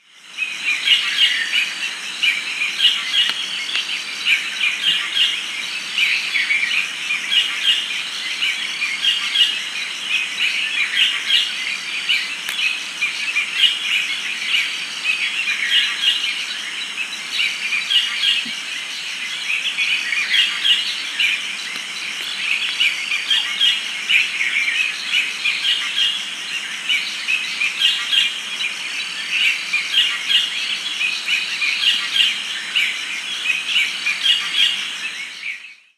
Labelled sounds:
Square-tailed Bulbul (Hypsipetes ganeesa)
- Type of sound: song
- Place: Matara, Southern Province, Sri Lanka
- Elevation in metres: 300
- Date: 2014-05-31 06:00